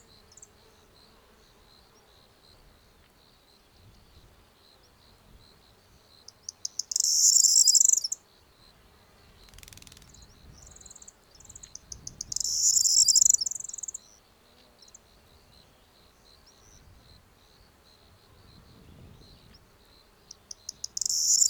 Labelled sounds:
Corn Bunting (Emberiza calandra)
- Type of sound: song